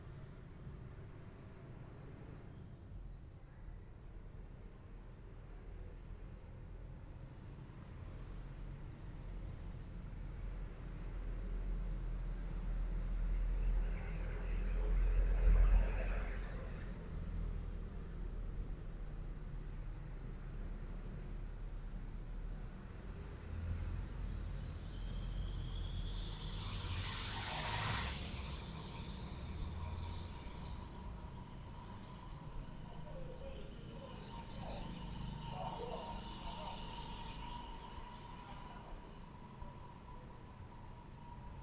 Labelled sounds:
Orange-headed Tanager (Thlypopsis sordida)
- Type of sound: song
- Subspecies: chrysopis
- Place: Iquitos, Maynas, Loreto, Peru
- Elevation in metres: 100
- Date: 2020-07-10 06:00
- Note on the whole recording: Se observó a la especie vocalizando en el jardín de la casa, en un pequeño arbusto